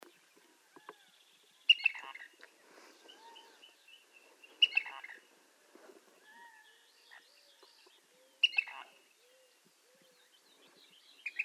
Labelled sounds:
Ash-throated Flycatcher (Myiarchus cinerascens)
- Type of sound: call, dawn song
- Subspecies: cinerascens
- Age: adult
- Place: Papago Well, Cabeza Prieta NWR, United States
- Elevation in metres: 200
- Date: 2019-02-26 06:43
- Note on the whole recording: starts with dawn song and continues with calls, overall the most complete repertoire I have probably ever gotten; interval shortened at 4:28; shortened at 6:06 for a 13-minute recording with some long gaps, but good material, including a variety of calls from 14:45 to the end (very nice piping calls, unusual, 15:12 to 16:50), including after interval shortened at 19:19; dawn song, moving once during the long section; low, 0.5 up in creosote bushes, shifting perches several more times; some messy moments as I kept up with it, but mostly good